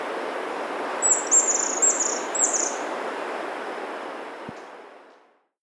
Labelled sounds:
Black-capped Tyrannulet (Phyllomyias nigrocapillus)
- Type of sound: call
- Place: Ibagué, Tolima, Colombia
- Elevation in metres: 2100
- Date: 2020-07-21 10:00